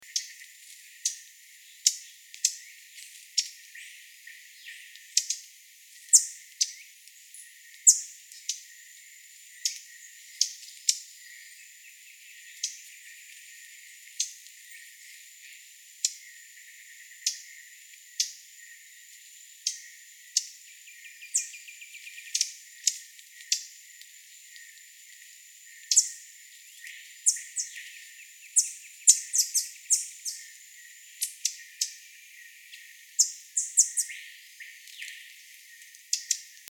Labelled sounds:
Yellow-backed Tanager (Hemithraupis flavicollis)
- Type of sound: call
- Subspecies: aurigularis
- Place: Rio Caura south of Maripa, Bolivar, Venezuela
- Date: 2007-01-05 10:35
- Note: two different call types from this species in this cut